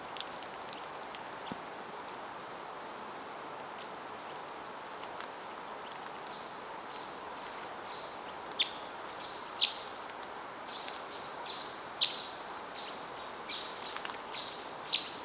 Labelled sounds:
Red Crossbill (Loxia curvirostra)